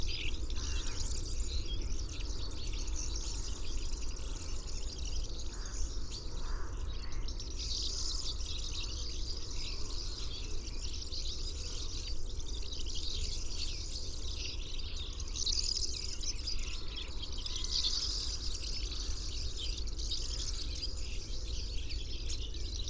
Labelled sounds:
Corn Bunting (Emberiza calandra)
- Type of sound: call
- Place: Ryedale District (near West Lutton), North Yorkshire, England, United Kingdom
- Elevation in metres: 90
- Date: 2008-03-04 07:12